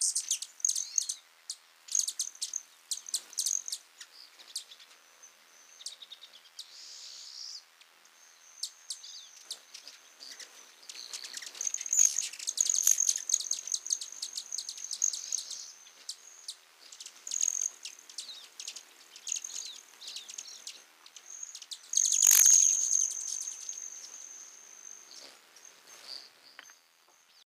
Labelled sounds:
Broad-tailed Hummingbird (Selasphorus platycercus)
- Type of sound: call